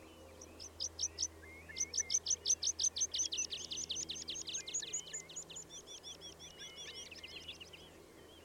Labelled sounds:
Meadow Pipit (Anthus pratensis)
- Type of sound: song
- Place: Genêts, Manche, Normandie, France
- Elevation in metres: 0
- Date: 2022-04-13 21:00